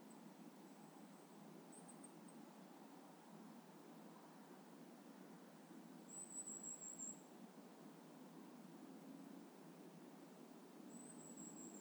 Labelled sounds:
Goldcrest (Regulus regulus)
- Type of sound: call